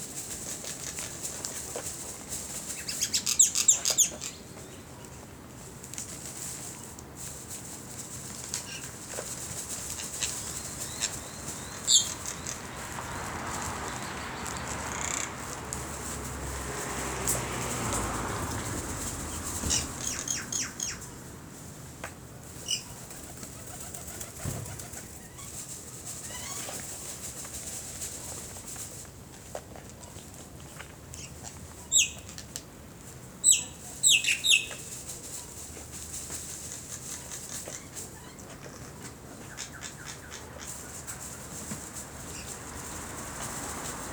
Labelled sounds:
Australian White Ibis (Threskiornis molucca)
- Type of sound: call